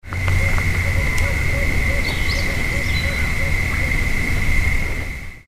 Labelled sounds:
Whiskered Screech Owl (Megascops trichopsis)
- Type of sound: song
- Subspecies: aspersus
- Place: Montitlán, Cuauhtémoc Municipality, Colima, Colima, Mexico
- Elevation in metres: 2000
- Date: 2021-04-17 01:30
- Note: audio recortado con fade de entrada y salida, hábitat de lajar